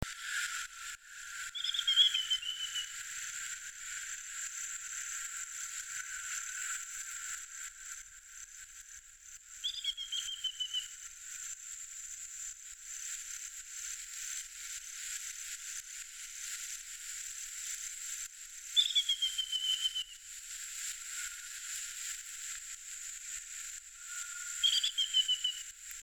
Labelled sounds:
Grey-breasted Crake (Laterallus exilis)
- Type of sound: call
- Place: Alto Alegre do Pindaré, Maranhao, Brazil
- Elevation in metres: 20
- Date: 2011-07-08 15:30